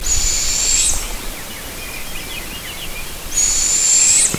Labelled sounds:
Northern Hawk-Owl (Surnia ulula)
- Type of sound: begging call
- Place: Bulkley-Nechako E, Bulkley-Nechako, British Columbia, Canada
- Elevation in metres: 958
- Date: 2013-06-18 08:30
- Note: Young hawk owl begging from a bent over tree in a 3-year old burn (Binta Fire)